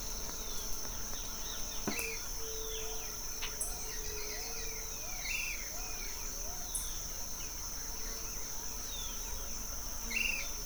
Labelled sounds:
Short-crested Flycatcher (Myiarchus ferox)